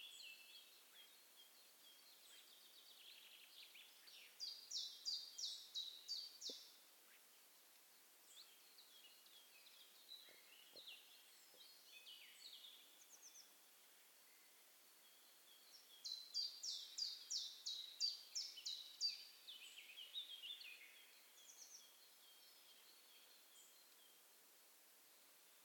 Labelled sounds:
Common Chiffchaff (Phylloscopus collybita)
- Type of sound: song